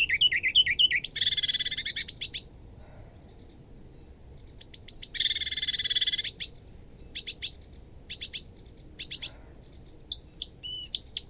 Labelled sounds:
Marsh Warbler (Acrocephalus palustris)
- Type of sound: song